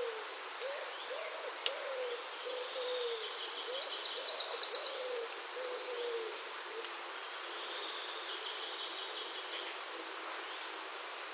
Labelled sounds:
Yellowhammer (Emberiza citrinella)
- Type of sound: song